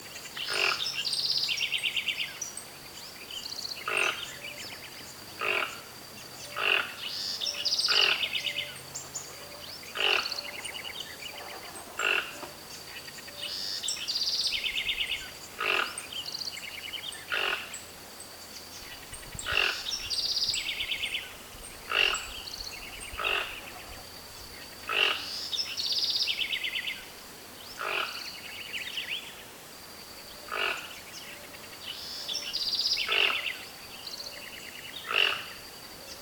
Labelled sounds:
Toco Toucan (Ramphastos toco)
- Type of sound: song
- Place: Bambuí, Minas Gerais, Brazil
- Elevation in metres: 700
- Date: 2013-05-04 09:59